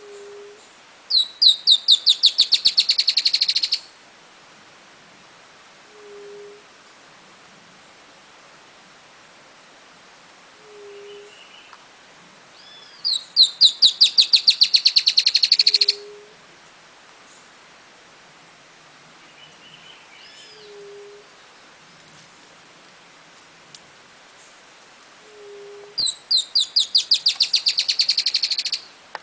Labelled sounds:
Dusky-tailed Antbird (Drymophila malura)
- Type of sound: song
- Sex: male
- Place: Vidal Ramos, Santa Catarina, Brazil
- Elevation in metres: 360
- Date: 2011-09-18 14:01